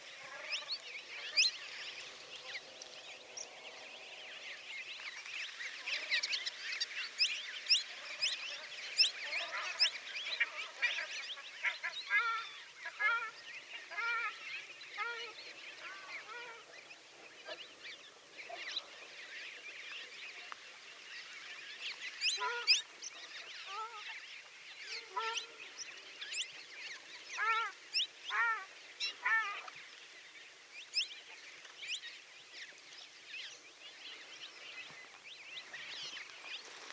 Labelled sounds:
Mongolian Finch (Bucanetes mongolicus)
- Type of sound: flight call
- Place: Durgun, Khovd, Mongolia
- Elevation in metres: 1200
- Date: 2022-09-03 09:00